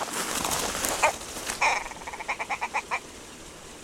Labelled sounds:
Willow Ptarmigan (Lagopus lagopus)
- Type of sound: flight call
- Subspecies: scotica
- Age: adult
- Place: Ireland (near Inchamay), Cork, County Cork, Ireland
- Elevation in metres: 240
- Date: 2021-01-21 11:00
- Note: Brief flight call of a Red Grouse flushed close by on moorland. Small residual population on site